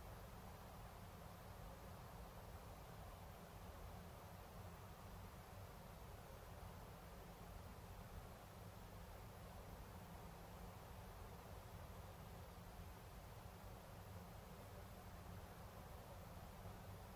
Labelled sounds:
Tawny Owl (Strix aluco)
- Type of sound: song